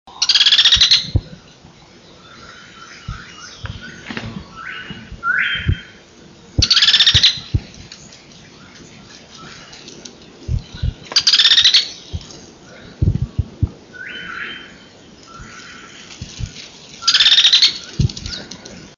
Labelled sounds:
Blackish-headed Spinetail (Synallaxis tithys)
- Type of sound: song
- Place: Parque Nacional Cerros de Amotape - Tumbes, Peru
- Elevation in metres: 200
- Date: 2007-01-02 6:00